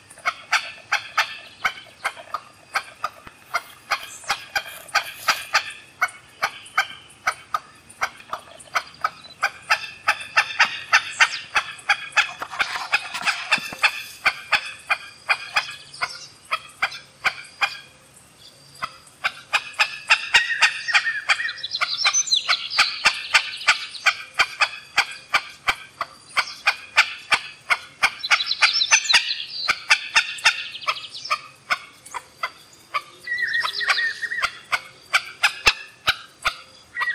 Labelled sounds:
Grey-cowled Wood Rail (Aramides cajaneus)
- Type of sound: alarm call